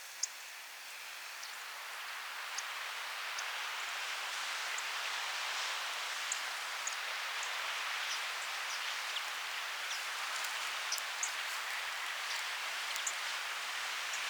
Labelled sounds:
Yellowhammer (Emberiza citrinella)
- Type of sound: call
- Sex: male
- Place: Gedser Odde, Gedser Point, most southern point of Scandinavia, Denmark
- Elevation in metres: 8
- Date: 2019-03-02 08:20